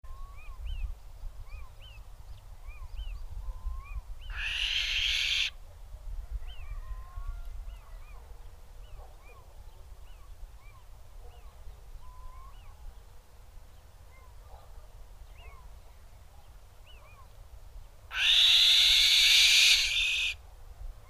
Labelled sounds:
Black-winged Kite (Elanus caeruleus)
- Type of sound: begging call
- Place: espartinas, sevilla, andalucía, Spain
- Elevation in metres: 140
- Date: 2017-04-06
- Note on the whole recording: Llamada de cuatro jóvenes de elanio ya fuera del nido, pero aún dependientes de sus padres. Grabado en un olivar abandonado cerca de un pueblo donde la gente va a pasear y a sacar a sus mascotas